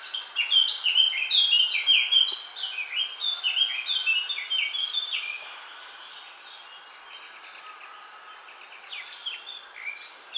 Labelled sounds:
Hawfinch (Coccothraustes coccothraustes)